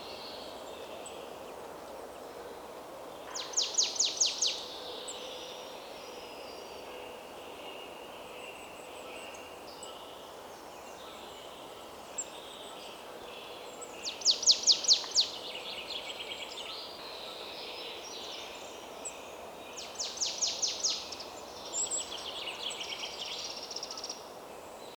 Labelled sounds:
Marsh Tit (Poecile palustris)
- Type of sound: song